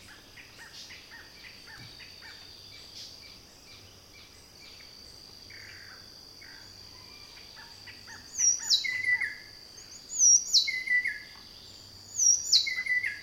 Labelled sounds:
White-breasted Wood Wren (Henicorhina leucosticta)
- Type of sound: song